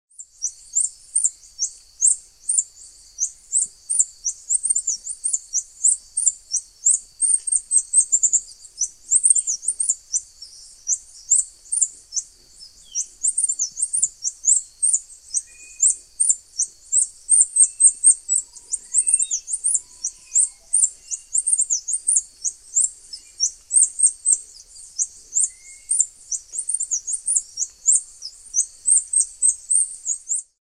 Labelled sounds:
Grey-chinned Hermit (Phaethornis griseogularis)
- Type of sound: song
- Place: Yacambu NP, Lara 1300 -, Venezuela
- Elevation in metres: 1750
- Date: 1997-12-21 09:00